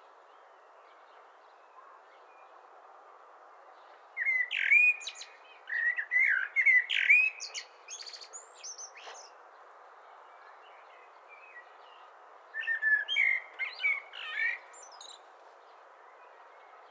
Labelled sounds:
Common Blackbird (Turdus merula)
- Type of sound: song